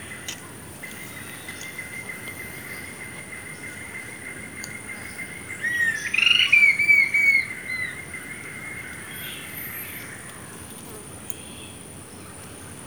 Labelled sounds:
Dusky-tailed Flatbill (Ramphotrigon fuscicauda)
- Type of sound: song
- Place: Laguna El Correo, Colombia
- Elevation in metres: 80
- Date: 2022-09-25 11:00
- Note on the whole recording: Looks like this observation represents the first document record of this species for Colombia. Recorded in (dry) Varzea forest on Laguna El Correo an oxbow lake of the Loretoyacu river